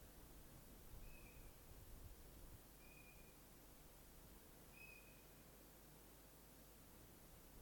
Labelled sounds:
European Golden Plover (Pluvialis apricaria)
- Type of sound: nocturnal flight call
- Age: adult
- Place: Rùm, Highland Council, Scotland, United Kingdom
- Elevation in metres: 10
- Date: 2021-04-16 23:49